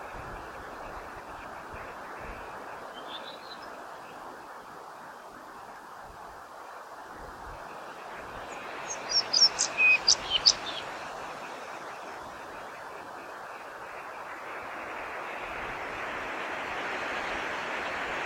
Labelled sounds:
Semicollared Flycatcher (Ficedula semitorquata)
- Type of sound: song